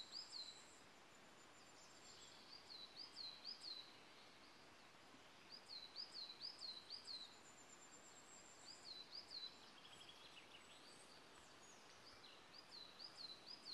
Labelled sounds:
Coal Tit (Periparus ater)
- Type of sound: song